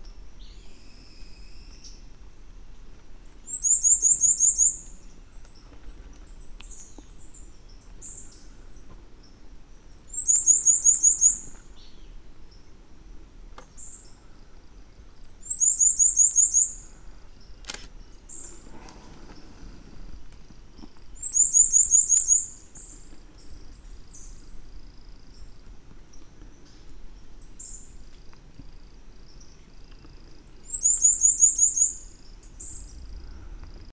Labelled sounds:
Temminck's Seedeater (Sporophila falcirostris)
- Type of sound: song